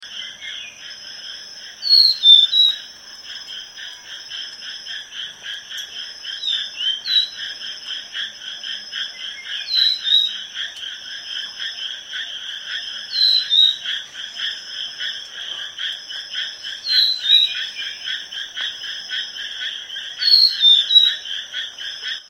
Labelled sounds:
Furtive Flycatcher (Ficedula disposita)
- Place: Hamut, Baliuag, Sierra Madre Mountains, Luzon, Philippines
- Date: 2009-05-12 06:00